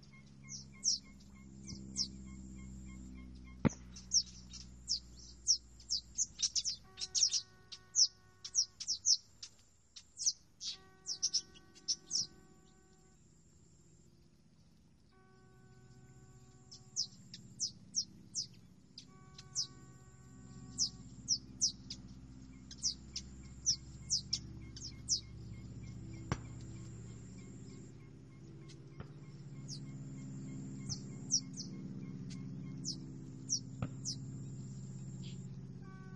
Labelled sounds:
Black-headed Weaver (Ploceus melanocephalus)